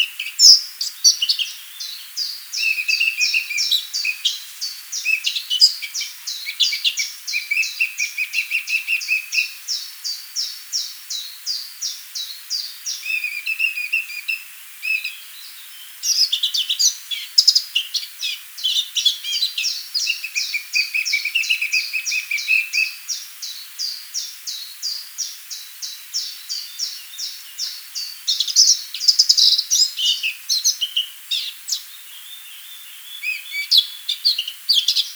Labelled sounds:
Eurasian Blackcap (Sylvia atricapilla)